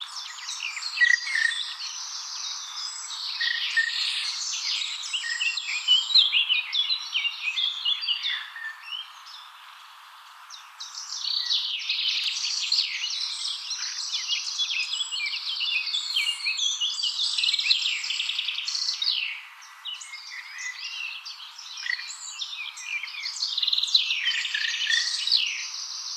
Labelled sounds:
Black Woodpecker (Dryocopus martius)
- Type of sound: flight call
- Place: Augsburg, Siebentischwald, east of past Behringer Hof, Germany
- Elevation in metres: 500
- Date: 2014-06-10
- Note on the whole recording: in mixed forest -- this ID is better filtered - replaces the old recording XC181609